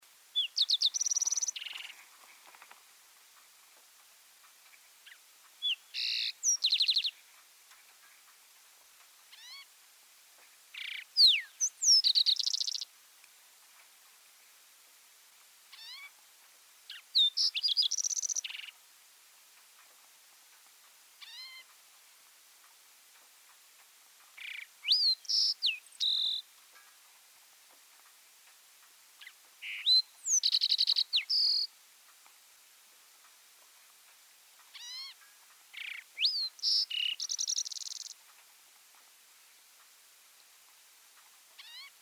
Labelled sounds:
Green-tailed Towhee (Pipilo chlorurus)
- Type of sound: call, song
- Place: Schulman Grove, White Mountains, Inyo, California, United States
- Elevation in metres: 3100
- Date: 2000-05-22 06:15
- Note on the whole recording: Long after the fact, my suspicion again is that this a song-call duet, but my annotation at the time does not help as to whether one or two birds were vocalizing